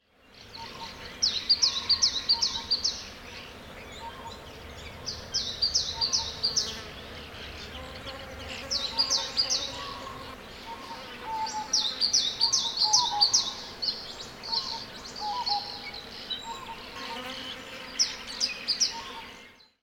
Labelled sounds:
Mistletoebird (Dicaeum hirundinaceum)
- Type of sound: song
- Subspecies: hirundinaceum
- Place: Capertee River, NSW, Australia
- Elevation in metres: 320
- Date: 2013-11-21 10:00